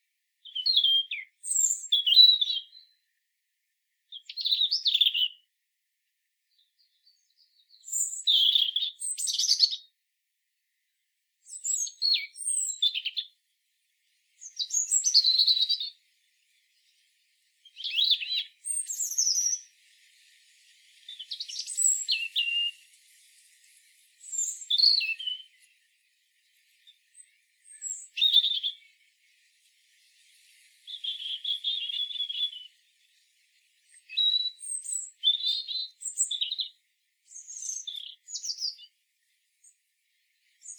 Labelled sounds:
European Robin (Erithacus rubecula)
- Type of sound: song